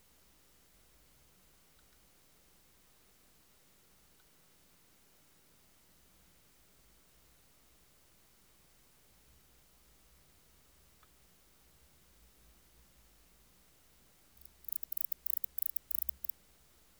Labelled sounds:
Balkan Saw Bush-cricket (Barbitistes yersini)
- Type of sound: calling song